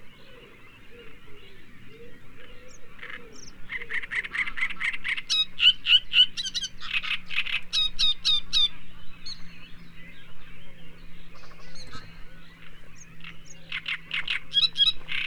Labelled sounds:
Great Reed Warbler (Acrocephalus arundinaceus)
- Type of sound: song